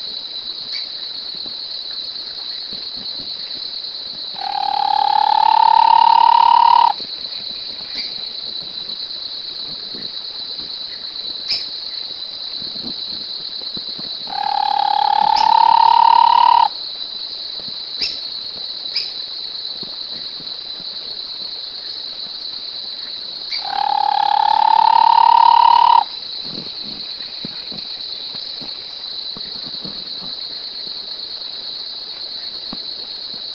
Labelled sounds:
White-breasted Tapaculo (Eleoscytalopus indigoticus)
- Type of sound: song